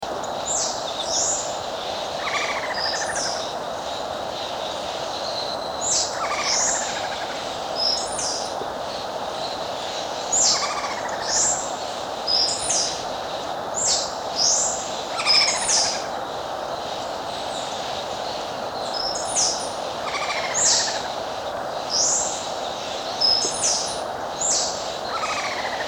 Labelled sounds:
Golden-headed Quetzal (Pharomachrus auriceps)
- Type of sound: call
- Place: Celica Mountains, near Celica, Ecuador
- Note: Previously published on AVoCet as AV10236. Certainty: 100%. ID determined by: seen. GPS: Google Earth